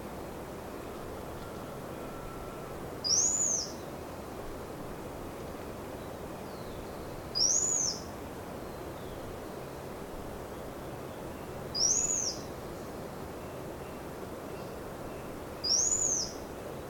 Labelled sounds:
Slaty-backed Chat-Tyrant (Ochthoeca cinnamomeiventris)